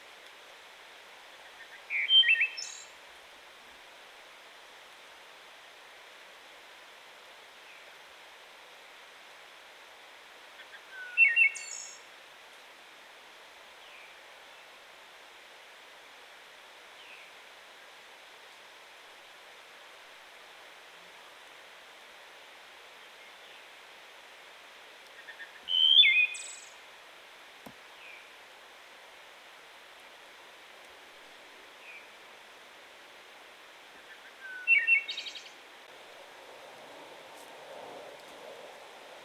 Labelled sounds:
Wood Thrush (Hylocichla mustelina)
- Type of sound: song